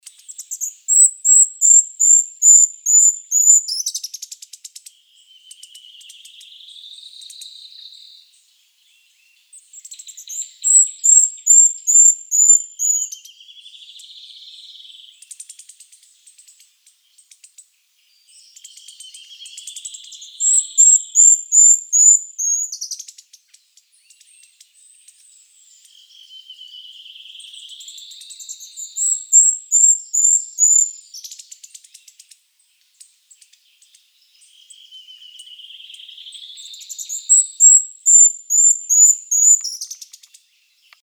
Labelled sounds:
Grey-crowned Tetraka (Xanthomixis cinereiceps)
- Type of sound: song
- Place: Anjozorobe, Mananara Lodge, Madagascar
- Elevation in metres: 1300
- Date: 2012-11-17